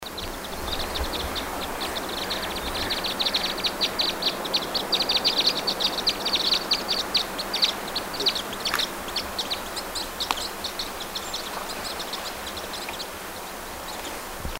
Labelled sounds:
Red Crossbill (Loxia curvirostra)
- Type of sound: flight call
- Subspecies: himalayensis
- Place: Yotong La, Bhutan
- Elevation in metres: 3400
- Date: 2012-11-04 13:00
- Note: A large group seen here including male and females. Just below the pass in fir and pine habitat next to the road. Same birds as XC115421 flying off across the pass